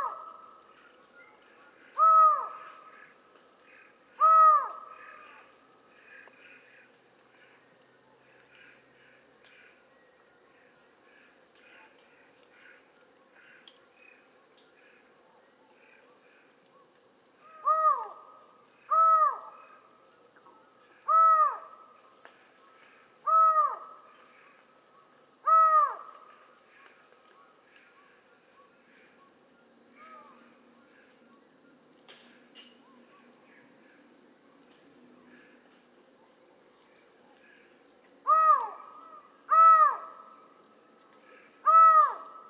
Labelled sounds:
Collared Forest Falcon (Micrastur semitorquatus)
- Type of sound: call